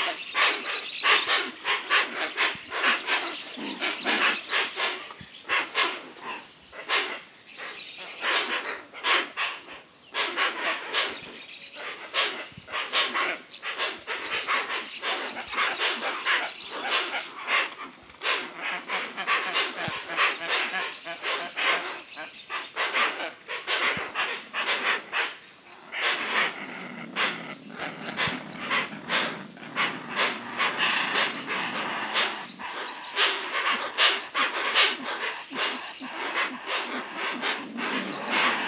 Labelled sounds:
Hoatzin (Opisthocomus hoazin)
- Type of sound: call